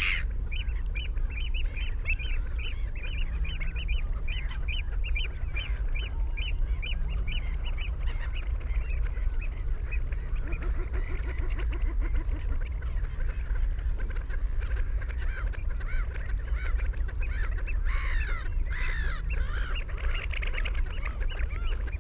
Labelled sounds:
Black-headed Gull (Chroicocephalus ridibundus)
- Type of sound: call